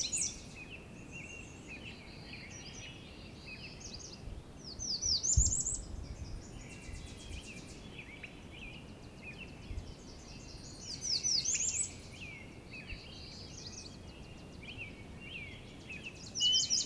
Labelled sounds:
American Redstart (Setophaga ruticilla)
- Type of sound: song